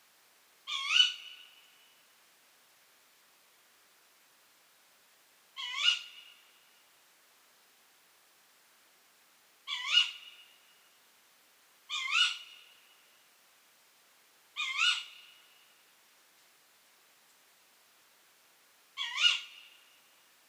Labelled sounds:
Tawny Owl (Strix aluco)
- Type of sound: call
- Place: Bryngolau (near Rudry), Caerphilly, Wales, United Kingdom
- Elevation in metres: 100
- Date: 2017-10-28 03:00
- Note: Calling from oak tree at woodland edge , surrounded by farmland (pastoral)